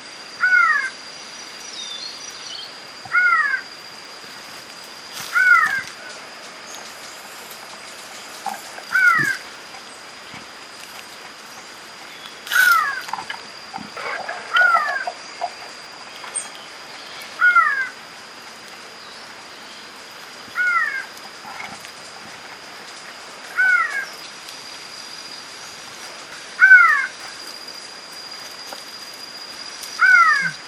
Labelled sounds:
Variable Antshrike (Thamnophilus caerulescens)
- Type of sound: song
- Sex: male
- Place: Cocalzinho de Goiás, Goiás, Parque Estadual dos Pirineus, Brazil
- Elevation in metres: 1300
- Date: 2019-07-22 13:53